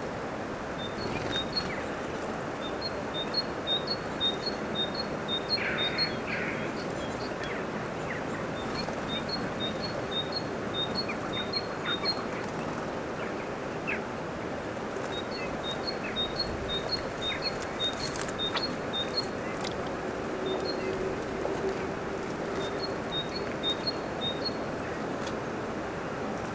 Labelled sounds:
Great Tit (Parus major)
- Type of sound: song